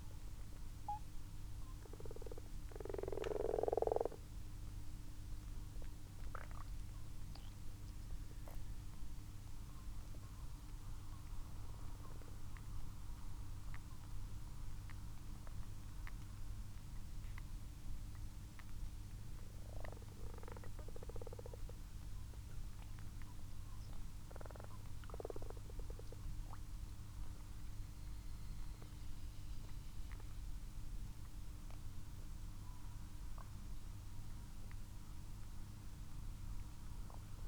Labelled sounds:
Common Frog (Rana temporaria)
- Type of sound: advertisement call